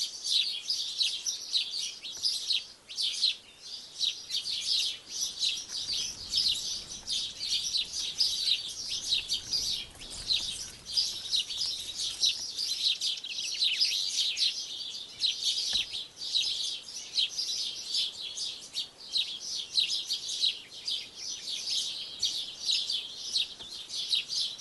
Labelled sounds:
House Sparrow (Passer domesticus)